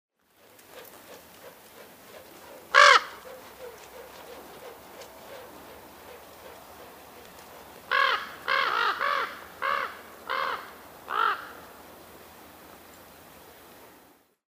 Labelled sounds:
Northern Raven (Corvus corax)
- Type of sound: flight call
- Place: Hollenbeck Canyon Trail, Jamul, San Diego County, California, United States
- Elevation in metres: 260
- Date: 2017-02-02 15:53